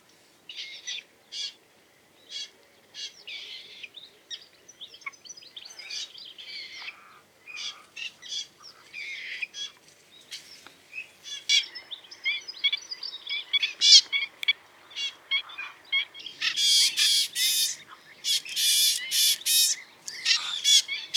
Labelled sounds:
Eurasian Reed Warbler (Acrocephalus scirpaceus)